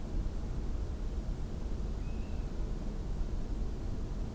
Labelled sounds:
Water Rail (Rallus aquaticus)
- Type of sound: nocturnal flight call
- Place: Kortrijk, West-Vlaanderen, Vlaanderen, Belgium
- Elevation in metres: 20
- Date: 2021-07-23 02:00